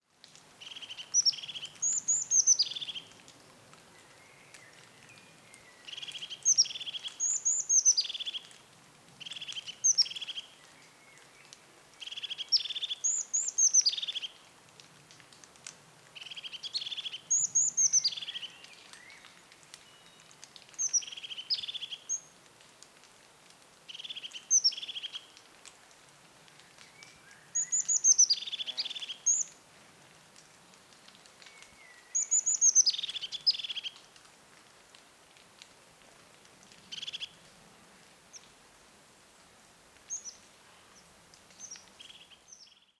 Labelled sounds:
European Crested Tit (Lophophanes cristatus)
- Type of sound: song
- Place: Saint-Michel-de-Vax, Tarn, Occitanie, France
- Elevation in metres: 300
- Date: 2017-03-11 19:50